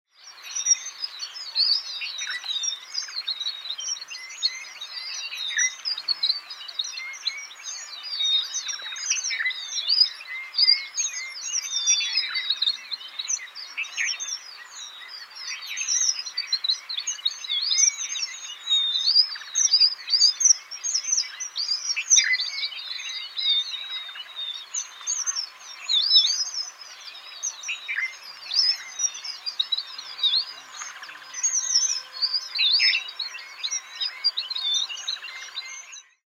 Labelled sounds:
Red Avadavat (Amandava amandava)